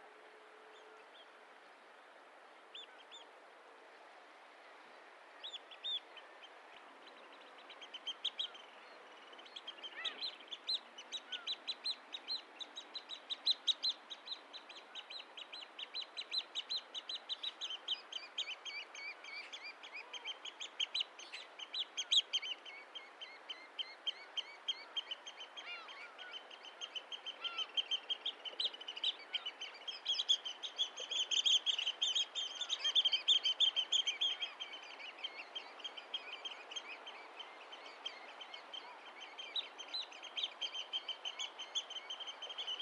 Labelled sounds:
Eurasian Oystercatcher (Haematopus ostralegus)